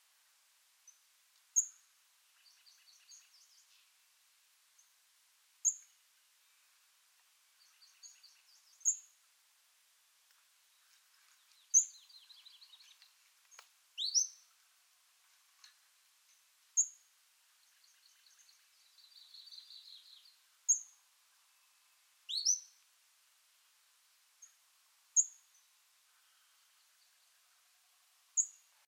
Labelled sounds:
Cordilleran Flycatcher (Empidonax occidentalis)
- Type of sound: call